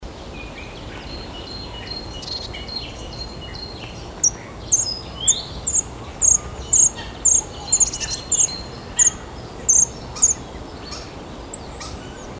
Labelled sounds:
Short-toed Treecreeper (Certhia brachydactyla)
- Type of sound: call
- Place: Dyrehaven, Denmark
- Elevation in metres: 10
- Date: 2021-03-25 10:01
- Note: Seemingly excited, as it flew higher up on the oak trunk. Underparts smudgy